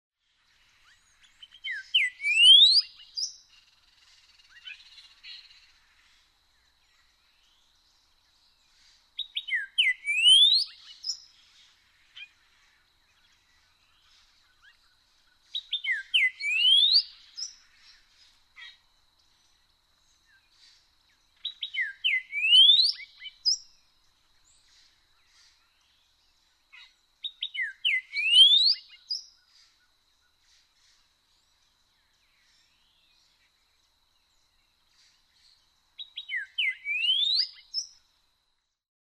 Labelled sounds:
Cinnamon-bellied Saltator (Saltator grandis)
- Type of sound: song
- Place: Finca El Zur, Escuintla, Guatemala
- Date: 2024-02-10 07:00